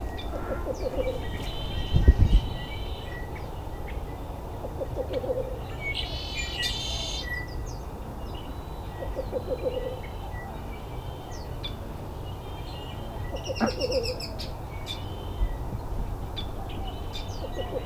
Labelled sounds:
Least Bittern (Ixobrychus exilis)
- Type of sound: call
- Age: adult
- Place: Sweetwater Wetlands Preserve, Tucson, Pima Co., Arizona, United States
- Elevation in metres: 700
- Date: 2023-06-24 06:00
- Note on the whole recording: Normalized. Bird vocalizing from the depths of a cattail marsh. An unusual species for this location and county - it's been reported that there may be three birds at this location, but only one was heard today